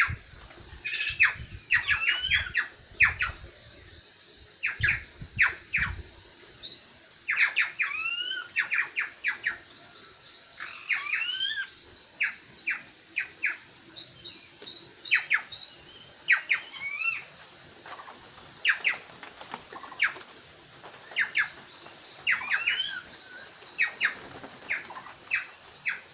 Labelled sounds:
Black-chested Jay (Cyanocorax affinis)